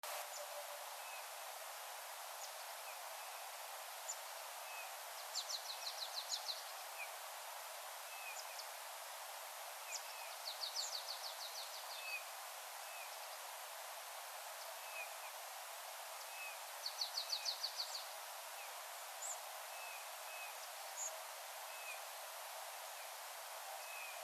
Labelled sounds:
Marsh Tit (Poecile palustris)
- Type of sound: song
- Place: augsburg-siebentischwald-ehem. behringer hof, Germany
- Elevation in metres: 500
- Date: 2017-03-10 15:30